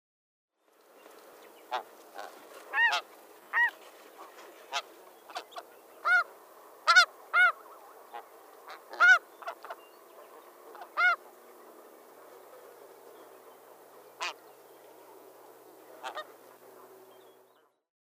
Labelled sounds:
Snow Goose (Anser caerulescens)
- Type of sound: flight call
- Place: Vendel Road, Salton Sea NWR, Brawley, Imperial County, California, United States
- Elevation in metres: -70
- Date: 2013-03-13 10:45
- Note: a few birds flying over field